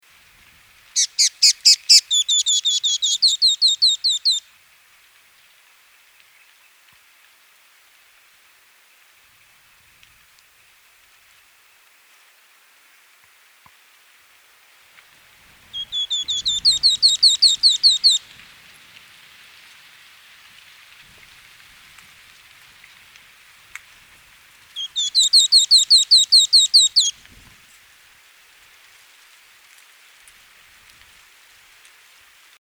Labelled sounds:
Cuban Gnatcatcher (Polioptila lembeyei)
- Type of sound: song
- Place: Cayo Peradon Grande, Cuba
- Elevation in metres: 0
- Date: 2015-04-20